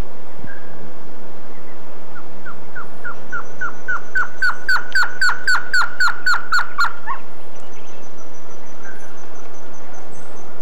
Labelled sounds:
Surucua Trogon (Trogon surrucura)
- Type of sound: song